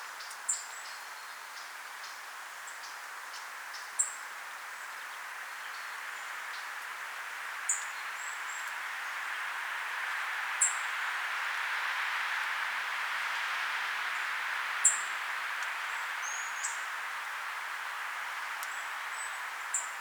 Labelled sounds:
Song Thrush (Turdus philomelos)
- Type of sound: flight call
- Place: Lège-Cap-Ferret, Gironde, Nouvelle-Aquitaine, France
- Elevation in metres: 10
- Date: 2018-10-17 08:30